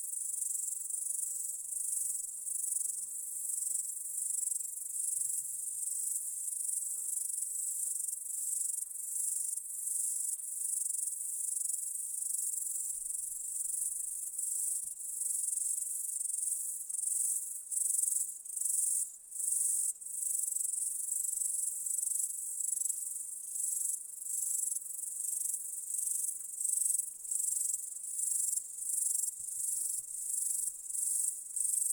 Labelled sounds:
Calabrian Green Bush-cricket (Tettigonia silana)
- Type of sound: calling song